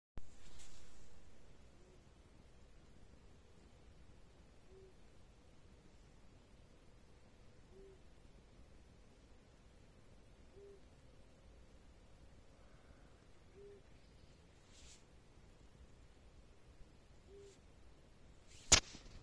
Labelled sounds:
Long-eared Owl (Asio otus)
- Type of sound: call
- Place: Roncade, Provincia di Treviso, Veneto, Italy
- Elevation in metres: 0
- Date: 2021-01-25 22:30